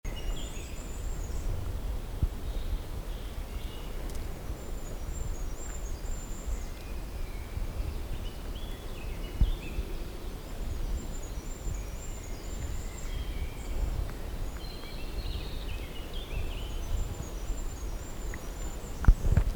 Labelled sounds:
Goldcrest (Regulus regulus)
- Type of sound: song
- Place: Rastatt (near Forbach), Karlsruhe, Baden-Württemberg, Germany
- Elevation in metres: 750
- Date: 2022-05-28 15:20